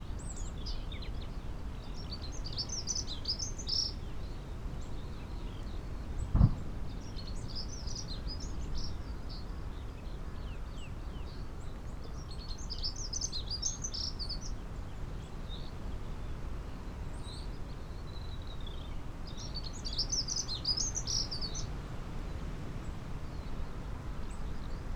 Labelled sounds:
Dunnock (Prunella modularis)
- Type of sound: song
- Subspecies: occidentalis
- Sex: male
- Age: adult
- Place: Ryedale District (near Helperthorpe), North Yorkshire, England, United Kingdom
- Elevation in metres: 80
- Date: 2023-03-12 07:26